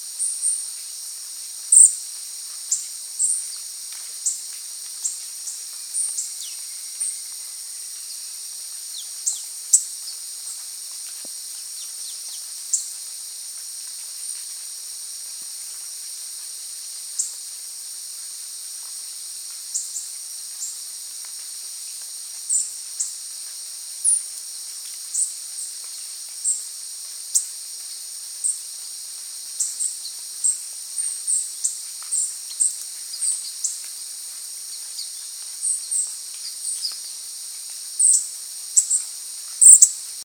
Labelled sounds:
Orange-bellied Flowerpecker (Dicaeum trigonostigma)